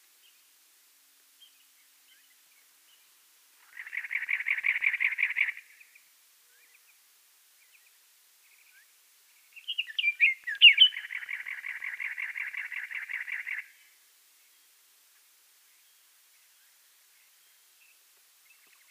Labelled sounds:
Scott's Oriole (Icterus parisorum)